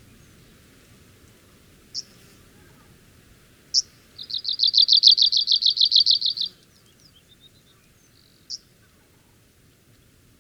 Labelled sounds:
Arctic Warbler (Phylloscopus borealis)
- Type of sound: song